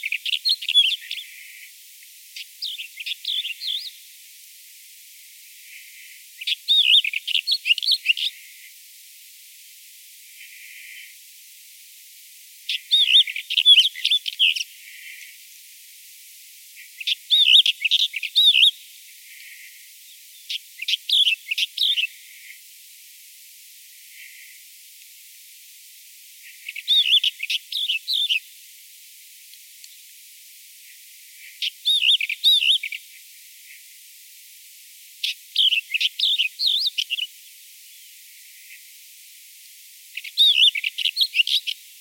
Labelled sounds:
Black Wheatear (Oenanthe leucura)
- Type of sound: song